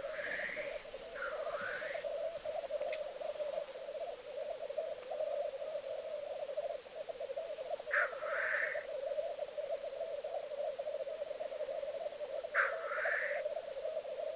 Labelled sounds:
Black Grouse (Lyrurus tetrix)
- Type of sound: lekking